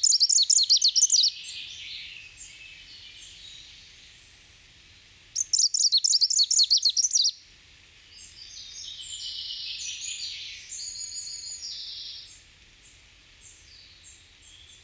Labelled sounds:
Greenish Warbler (Phylloscopus trochiloides)
- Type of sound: song